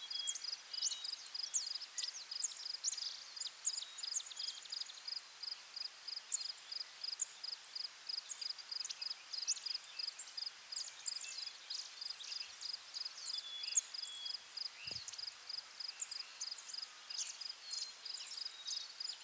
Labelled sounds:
Cassin's Sparrow (Peucaea cassinii)
- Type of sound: song